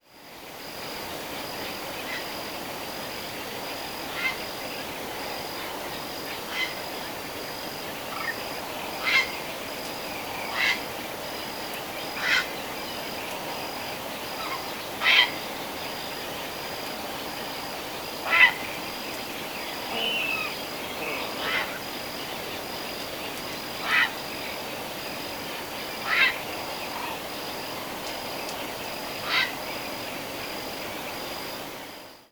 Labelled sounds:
Grey Heron (Ardea cinerea)
- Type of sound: nocturnal flight call
- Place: Marjal dels Moros (Sagunt), Valencia, Comunidad Valenciana, Spain
- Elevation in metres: 0
- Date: 2020-06-18 05:40
- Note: Grabado en el margen de una lámina de agua con carrizo y Tamarix